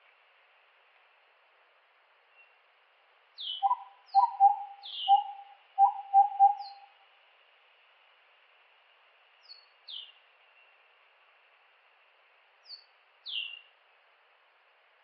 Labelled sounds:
Sunda Owlet (Taenioptynx sylvaticus)
- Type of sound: song